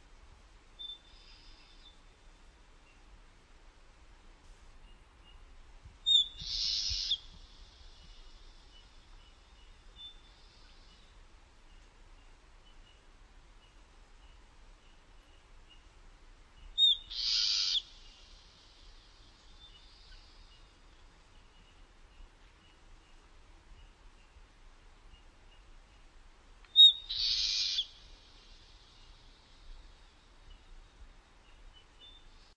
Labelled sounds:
Ochre-rumped Antbird (Drymophila ochropyga)
- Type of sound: song